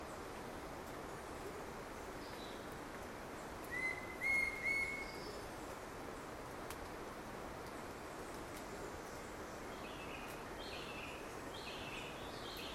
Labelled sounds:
White-bellied Antpitta (Grallaria hypoleuca)
- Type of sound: song
- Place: Yanayacu Biological Station, Cosanga, Napo, Ecuador
- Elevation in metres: 2000
- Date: 2011-04-01 10:47
- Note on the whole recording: Natural song. Distance to mic. 20m. Seen later, singing from ground